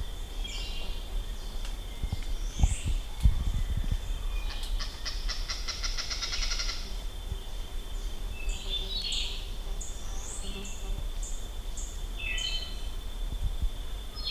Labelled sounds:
Lineated Foliage-gleaner (Syndactyla subalaris)